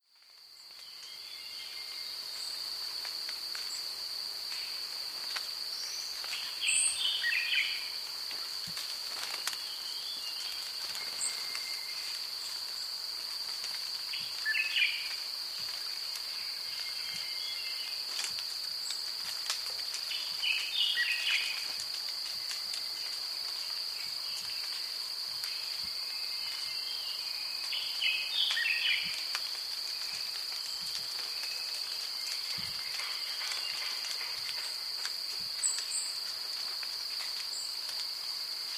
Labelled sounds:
Japanese Thrush (Turdus cardis)
- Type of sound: flight call
- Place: Jianfengling, Hainan, China
- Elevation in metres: 1000
- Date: 2018-12-07 08:00